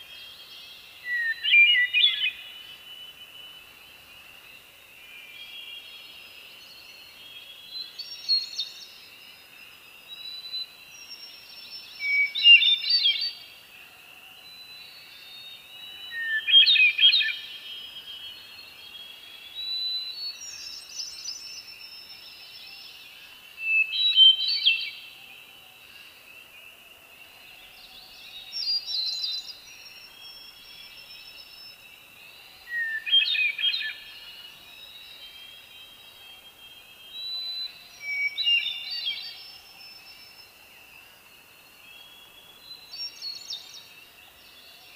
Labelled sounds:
Hermit Thrush (Catharus guttatus)
- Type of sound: song